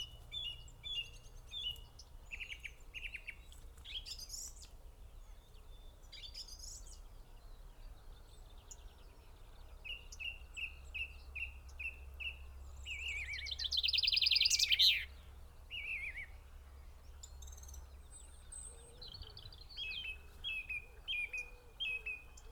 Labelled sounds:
Common Chaffinch (Fringilla coelebs)
- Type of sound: song